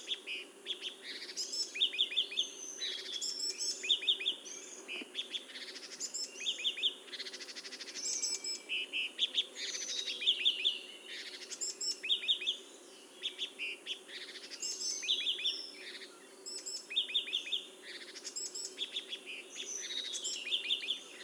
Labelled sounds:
Yellow-cheeked Tit (Machlolophus spilonotus)